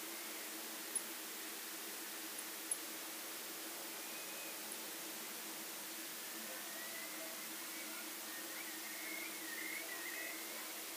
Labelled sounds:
Eurasian Whimbrel (Numenius phaeopus)
- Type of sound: nocturnal flight call